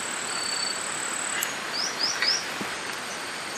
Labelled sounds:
Creamy-bellied Gnatcatcher (Polioptila lactea)
- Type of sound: song
- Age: adult
- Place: Estrada Ribeirão do Tigre, Rio dos Cedros, Santa Catarina, Brazil
- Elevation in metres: 650
- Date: 2022-05-14 9:49